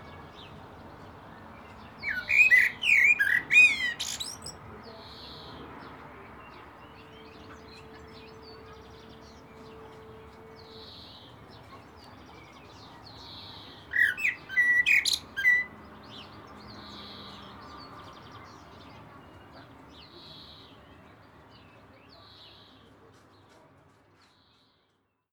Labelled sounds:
Common Blackbird (Turdus merula)
- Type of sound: song